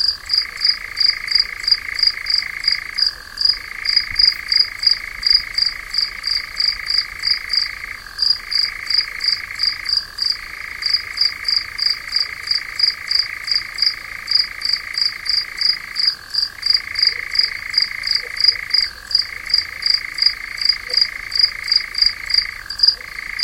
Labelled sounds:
European Nightjar (Caprimulgus europaeus)
- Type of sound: song